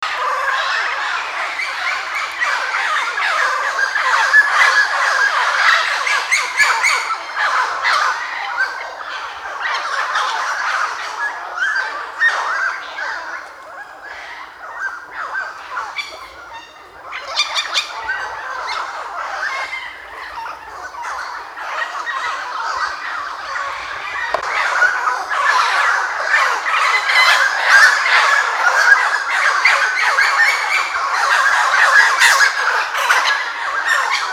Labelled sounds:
Red-browed Amazon (Amazona rhodocorytha)
- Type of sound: call
- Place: Estação Veracel, Porto Seguro, Bahia, Brazil
- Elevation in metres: 80
- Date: 2017-07-19 07:00
- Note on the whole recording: FCF 2709